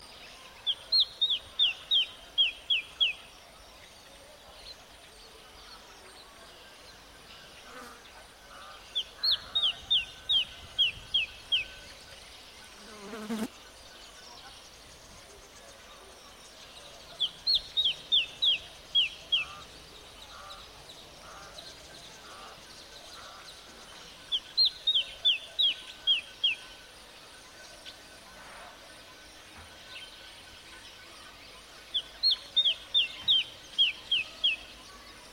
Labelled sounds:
Splendid Sunbird (Cinnyris coccinigastrus)
- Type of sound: song
- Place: Grand-Lahou, Lagunes, Ivory Coast
- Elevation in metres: 60
- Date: 2016-07-03 10:00